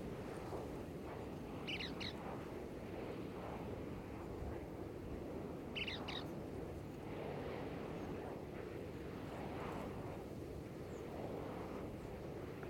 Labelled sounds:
Lesser Wagtail-Tyrant (Stigmatura napensis)
- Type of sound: call